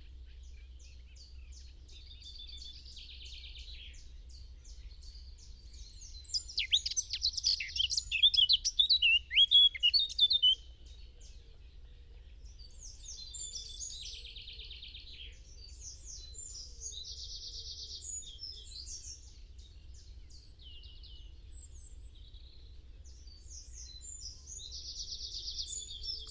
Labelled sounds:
Eurasian Blackcap (Sylvia atricapilla)
- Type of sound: song